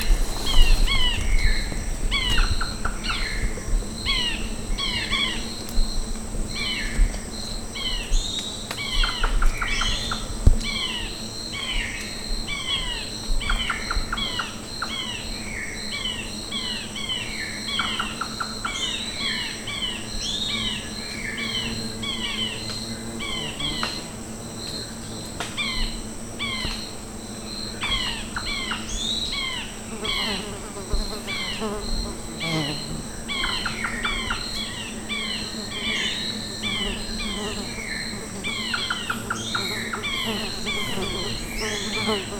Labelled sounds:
Green-backed Trogon (Trogon viridis)
- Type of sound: call
- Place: Los Indios, Pando, BO, Bolivia
- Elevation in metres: 150
- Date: 2005-10-10 08:42
- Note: track T134. Habitat: Tall riverine forest. Weather: Clear, humid. Perch height: 20m. Distance to observer: 10m. Id-ed by: sight. Sex of main vocalizer: M. Number vocalizing: 1